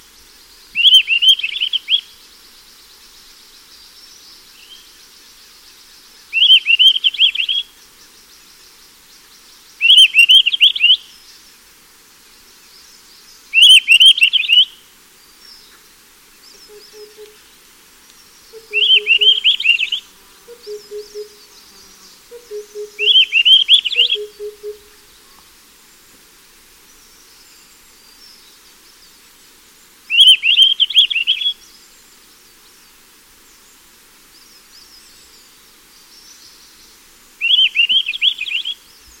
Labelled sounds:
White-browed Bush Robin (Tarsiger indicus)
- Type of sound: song
- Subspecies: yunnanensis
- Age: adult
- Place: Tang Jia He Nature Reserve, Sichuan, China
- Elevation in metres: 2500
- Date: 2016-05-20 13:00